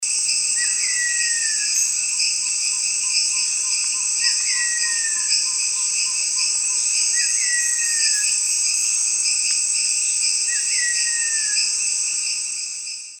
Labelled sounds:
Cinnamon Attila (Attila cinnamomeus)
- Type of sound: call
- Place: Parque Nacional da Amazônia, Brazil
- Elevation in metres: 90
- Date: 2000-11-21 06:20
- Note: Transamazônica, 3-4 km W of Uruá - terra firme forest - natural calls of bird in canopy of 15m high trees beside road